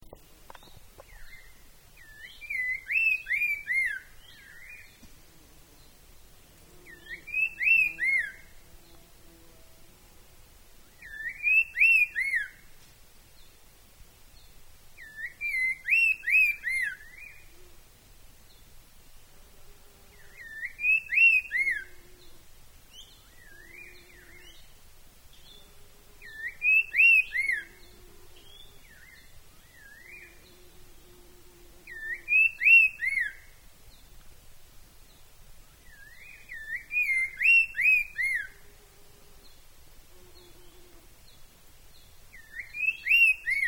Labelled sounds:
Red-faced Liocichla (Liocichla phoenicea)
- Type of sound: song
- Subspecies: bakeri
- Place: Mount Victoria, Myanmar
- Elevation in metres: 2000
- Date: 2011-01-18 12:45